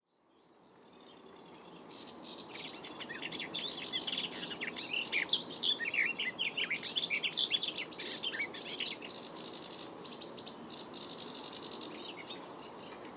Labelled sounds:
Garden Warbler (Sylvia borin)
- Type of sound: song
- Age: adult
- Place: Arrondissement de Bernay (near Pont-Audemer), Eure, Normandie, France
- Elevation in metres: 10
- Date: 2024-04-20 12:09